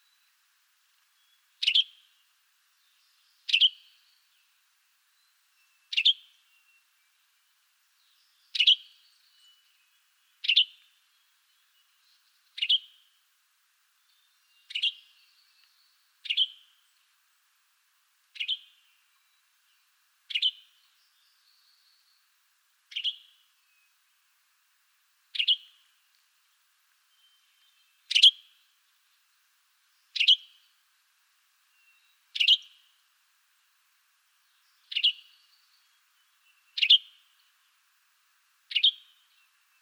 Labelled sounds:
Western Tanager (Piranga ludoviciana)
- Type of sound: vesper calling